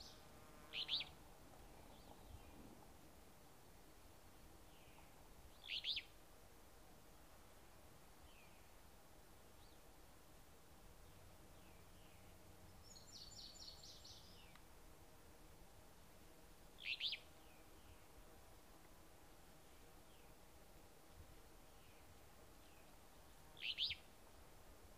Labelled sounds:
Alder Flycatcher (Empidonax alnorum)
- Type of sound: song
- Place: Roan Mt. Rhododendron Gardens, Mitchell County, North Carolina, United States
- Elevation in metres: 1900
- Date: 2018-06-12 11:00
- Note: No modification. Singing bird perched approximately 6 feet above ground in the top of rhododendron shrub